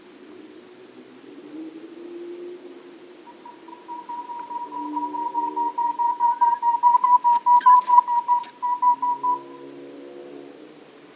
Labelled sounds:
Northern Saw-whet Owl (Aegolius acadicus)
- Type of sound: begging call, song
- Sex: female, male
- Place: Cedar Spring, San Gabriel Mountains, Los Angeles County, California, United States
- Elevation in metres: 2100
- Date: 2020-05-31 20:41
- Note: This sounded like a food delivery to the nest. I could hear the male's toots approaching as he flew toward the nest from the east. The recording also shows sounds by the female that I did not hear in the field. Recorded at a nest cavity. Habitat: open forest with white fir, Jeffrey pine, sugar pine, and incense cedar. Equipment: Sony PCM-M10, Sennheiser ME62, and a Telinga 22 inch parabola mounted on a tripod